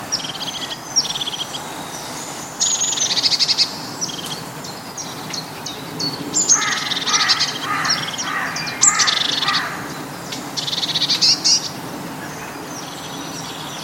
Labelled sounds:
Eurasian Blue Tit (Cyanistes caeruleus)
- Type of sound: song
- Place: Woluwe-Saint-Pierre, Bruxelles, Belgium
- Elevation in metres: 50
- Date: 2015-06-14 09:15